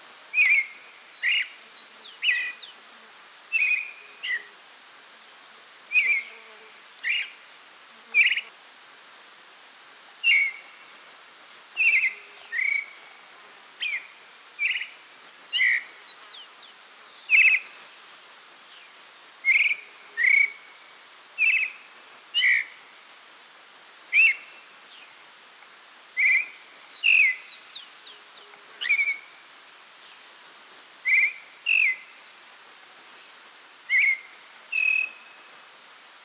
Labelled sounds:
Creamy-bellied Thrush (Turdus amaurochalinus)